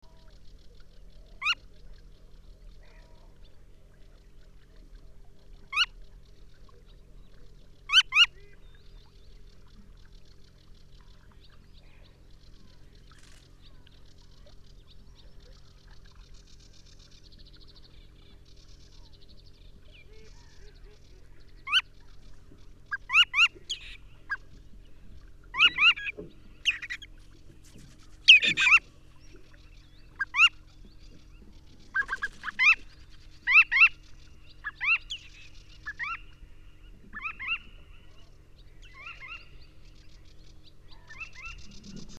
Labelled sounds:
Red Knot (Calidris canutus)
- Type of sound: call
- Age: adult
- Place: Riguldi / Rickul, Lääne maakond, Estonia
- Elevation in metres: 0
- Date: 2020-07-16 05:30
- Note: Single bird, first on stone close to the shore, then flying away